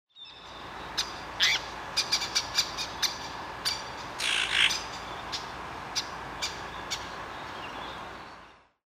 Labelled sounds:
Common Grackle (Quiscalus quiscula)
- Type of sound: flight call
- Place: Marathon, Monroe, Florida, United States
- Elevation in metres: 0
- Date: 2014-05-25 07:32
- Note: pair chased off tree near tern colony by noisy and aggressive Least Tern